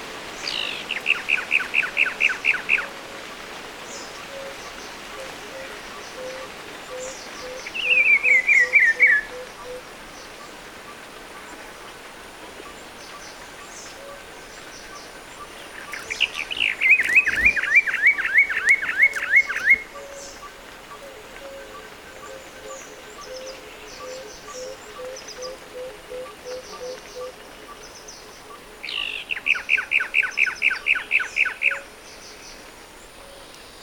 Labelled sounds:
Brown-crowned Tchagra (Tchagra australis)
- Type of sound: song